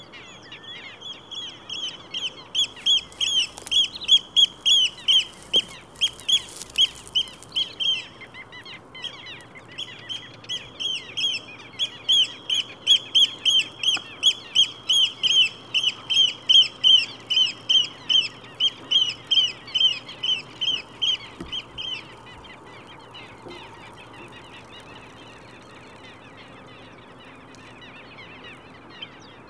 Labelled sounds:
Eurasian Oystercatcher (Haematopus ostralegus)
- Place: Kemi, Lapland, Finland
- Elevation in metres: 10
- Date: 2001-06-12 06:30